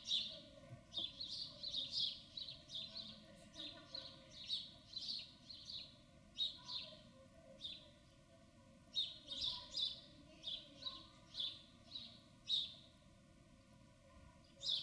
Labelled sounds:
House Sparrow (Passer domesticus)